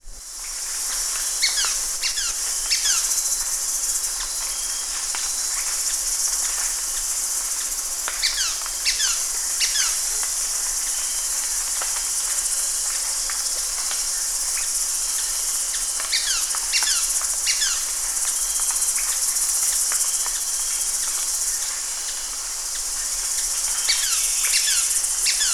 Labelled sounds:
Slaty-capped Flycatcher (Leptopogon superciliaris)
- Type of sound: song
- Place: Wild Sumaco Lodge, Cantón Archidona, Napo, Ecuador
- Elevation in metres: 1500
- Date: 2024-03-06 06:18